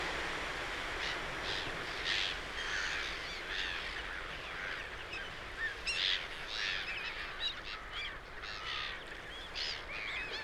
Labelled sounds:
Black-headed Gull (Chroicocephalus ridibundus)
- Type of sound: call
- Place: Amble, Northumberland, England, United Kingdom
- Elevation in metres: 0
- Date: 2016-11-17 07:32
- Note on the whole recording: Black-headed gull calls soundscape ...... not filtered ... parabolic ... birds gathering on the high tide line ... background noise